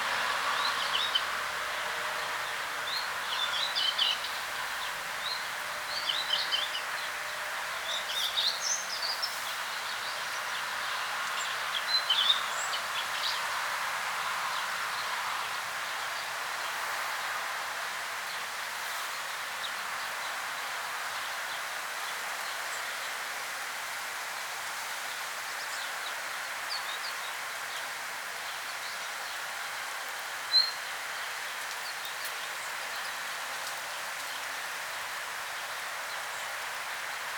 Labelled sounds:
Common Redstart (Phoenicurus phoenicurus)
- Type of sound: song